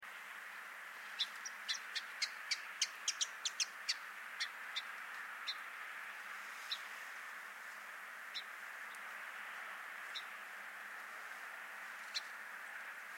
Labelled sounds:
Song Sparrow (Melospiza melodia)
- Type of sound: call
- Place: Huntingdon Valley, PA, United States
- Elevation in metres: 50
- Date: 2010-11-03
- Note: at dusk. bird setting up roost in long grass